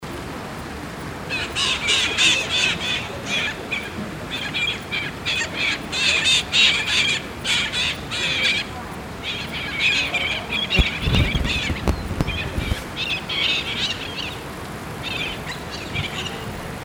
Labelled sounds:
Golden-plumed Parakeet (Leptosittaca branickii)
- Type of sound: flight call
- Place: Quindío: Valle de Cocora, Salento 2300 m, Colombia
- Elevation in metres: 2300
- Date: 2022-09-18 11:58